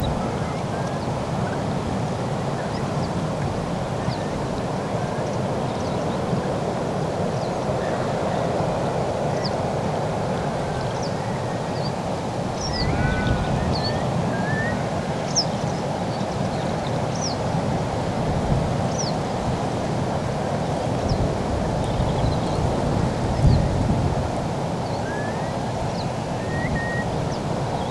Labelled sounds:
Western Yellow Wagtail (Motacilla flava)
- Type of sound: flight call
- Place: Ireland (near Ballyvoge), Cork, County Cork, Ireland
- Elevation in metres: 50
- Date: 2021-09-16 07:30